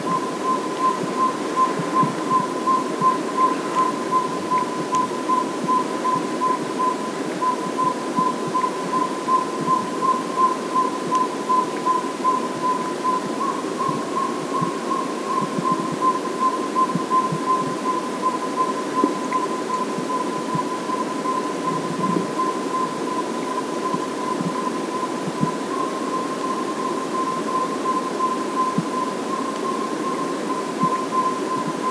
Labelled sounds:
Northern Saw-whet Owl (Aegolius acadicus)
- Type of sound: song
- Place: Cedar Spring, San Gabriel Mountains, Los Angeles County, California, United States
- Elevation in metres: 2100
- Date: 2020-04-28 22:00